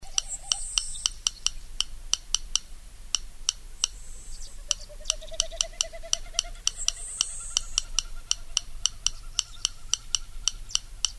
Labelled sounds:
Yellow Rail (Coturnicops noveboracensis)
- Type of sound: song
- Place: Invermay No. 305 (near Invermay), Division No. 9, Saskatchewan, Canada
- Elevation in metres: 550
- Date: 2013-07-05 00:00
- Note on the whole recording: Uploaded by Ian Cruickshank